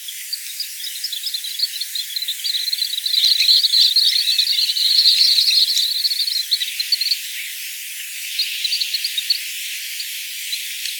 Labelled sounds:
Little Stint (Calidris minuta)
- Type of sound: flight call
- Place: Hyères, Var, Provence-Alpes-Côte d'Azur, France
- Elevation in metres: 0
- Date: 2017-03-16 10:00